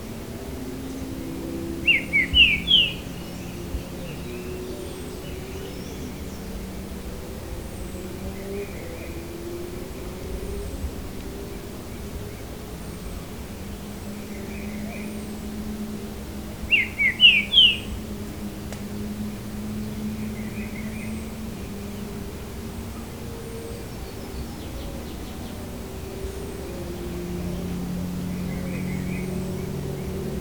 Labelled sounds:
Green-winged Saltator (Saltator similis)
- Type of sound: song